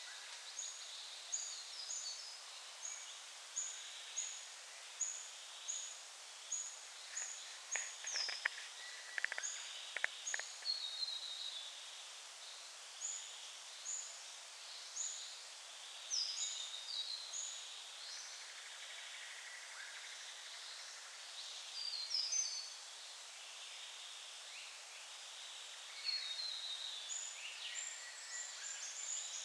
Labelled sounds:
Paradise Riflebird (Ptiloris paradiseus)
- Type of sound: call